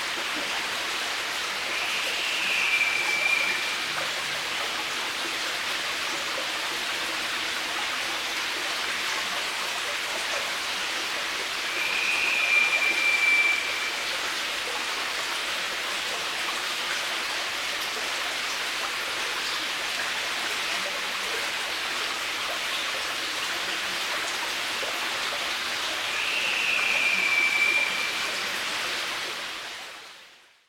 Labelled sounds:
Lesser Sooty Owl (Tyto multipunctata)
- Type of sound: call